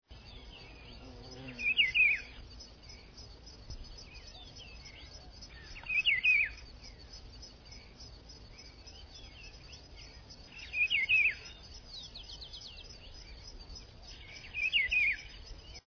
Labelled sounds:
Rufous-browed Peppershrike (Cyclarhis gujanensis)
- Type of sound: song
- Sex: female, male
- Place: 10 km west of Santa María, Punilla, Córdoba, Argentina
- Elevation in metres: 750
- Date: 1984-11-27 08:00
- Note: Songs of one bird of unknown sex. Open woodland with tala, algarrobo and chañar